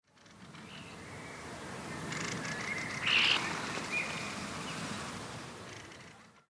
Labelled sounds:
Common Starling (Sturnus vulgaris)
- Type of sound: flight call
- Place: Naturpark Stromberg-Heuchelberg, Baden-Württemberg, Germany
- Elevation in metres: 320
- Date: 2015-04-29
- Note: 4 or 5 Starlings perched on tree. Take-off call at 0:03. Orchard between fields and forest. Early evening